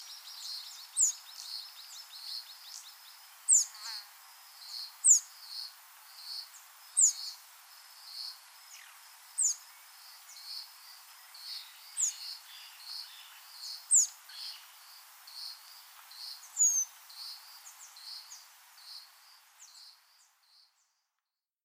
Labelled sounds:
Burnished-buff Tanager (Stilpnia cayana)
- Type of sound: call
- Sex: male
- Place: Reserva Ecológica de Guapi Açu (REGUA), RJ, Brazil
- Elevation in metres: 30
- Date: 2015-10-13 17:30
- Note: same ind. as XC285100